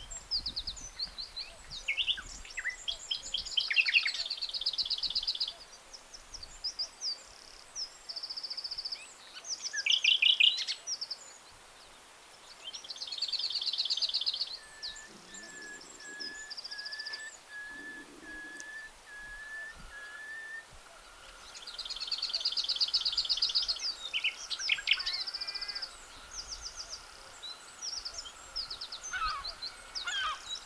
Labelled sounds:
Common Nightingale (Luscinia megarhynchos)
- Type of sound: song